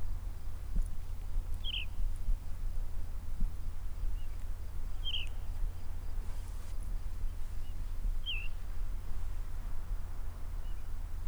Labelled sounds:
Blackstart (Oenanthe melanura)